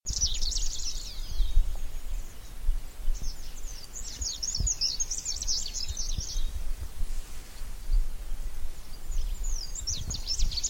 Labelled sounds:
Fawn-colored Lark (Calendulauda africanoides)
- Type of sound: flight call, song
- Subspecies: vincenti
- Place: Panda, Inhambane, Mozambique
- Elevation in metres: 80
- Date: 2011-01-10 11:00